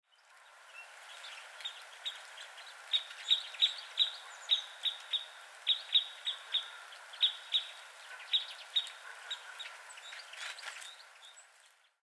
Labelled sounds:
Red Crossbill (Loxia curvirostra)
- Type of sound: flight call
- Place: Gmina Szreńsk (near Krępa), Mława County, Masovian Voivodeship, Poland
- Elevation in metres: 140
- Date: 2014-02-06 10:30